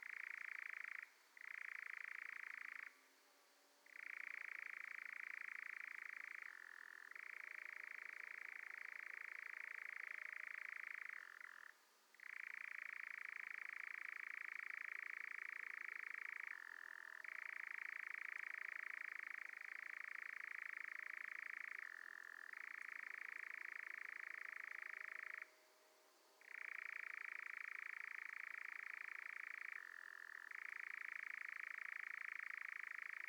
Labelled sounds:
European Nightjar (Caprimulgus europaeus)
- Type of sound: song